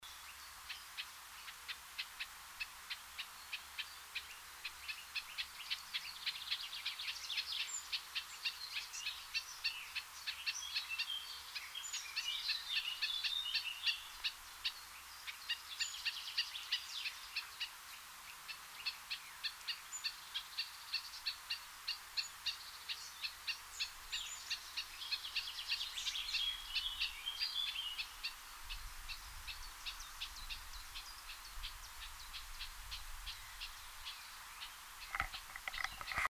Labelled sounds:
Garden Warbler (Sylvia borin)
- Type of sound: alarm call
- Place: Ammersee-Ammer River mouth trails, Oberbayern, Bayern, Germany
- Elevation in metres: 550
- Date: 2017-06-08 09:30
- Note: Alarm call due to my presence, carrying food. Editing: High-pass filter, cutoff frequency 1kHz, some amplification. Equipment: Olympus WS-822 digital recorder with Audio-technica ATR 6550 shotgun